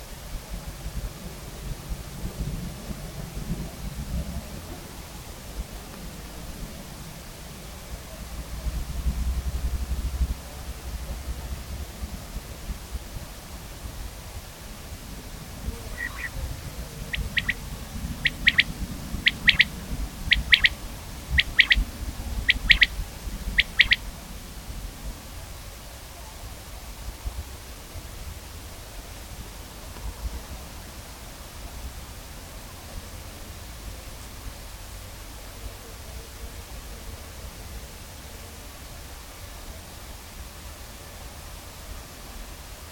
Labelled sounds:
Common Quail (Coturnix coturnix)